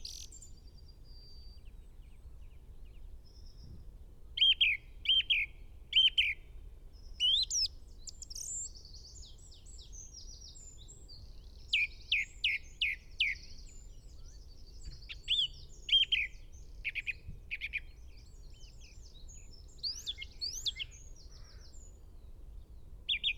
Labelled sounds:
Song Thrush (Turdus philomelos)
- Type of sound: song